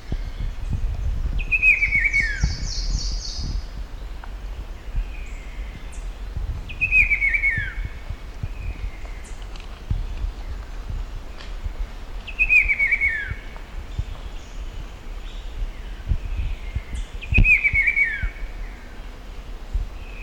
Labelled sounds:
Black-billed Peppershrike (Cyclarhis nigrirostris)